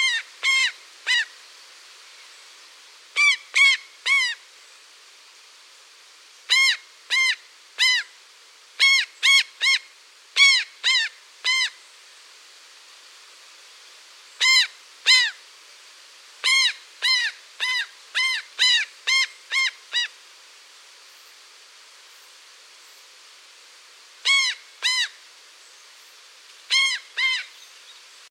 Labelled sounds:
Brown Jay (Psilorhinus morio)